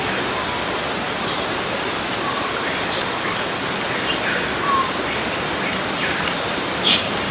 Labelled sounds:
Ruby-topaz Hummingbird (Chrysolampis mosquitus)
- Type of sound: song
- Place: Araguaína, State of Tocantins Campus UFT, Brazil
- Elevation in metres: 260
- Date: 2019-07-18 8:30